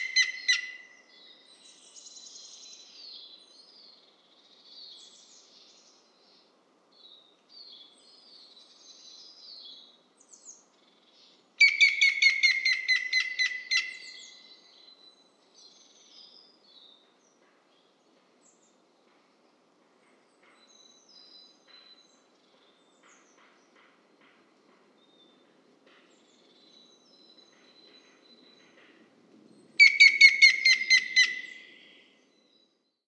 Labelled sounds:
Grey-headed Woodpecker (Picus canus)
- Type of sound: song